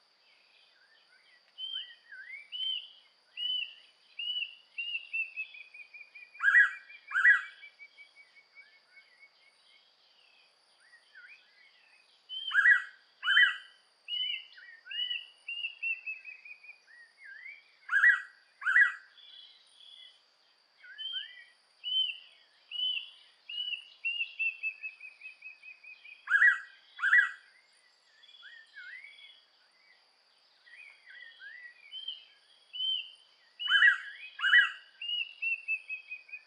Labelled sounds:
Blue-winged Pitta (Pitta moluccensis)
- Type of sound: song